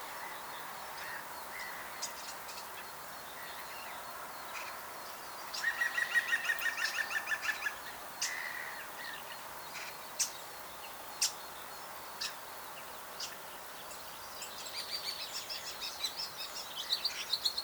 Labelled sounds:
Common Starling (Sturnus vulgaris)